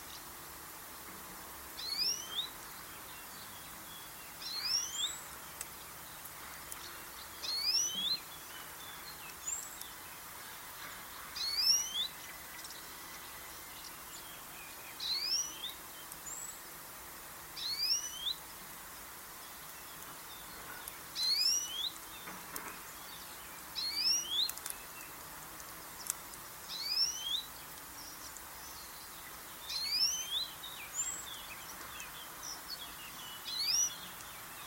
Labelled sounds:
European Greenfinch (Chloris chloris)
- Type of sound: call